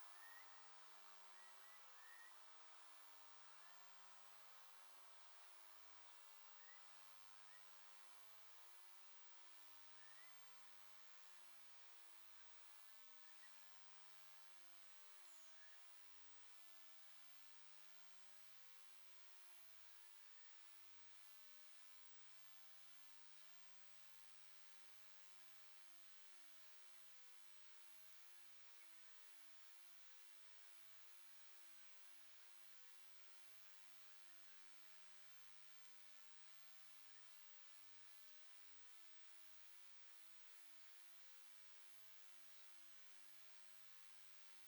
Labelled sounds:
Eurasian Curlew (Numenius arquata)
- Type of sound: nocturnal flight call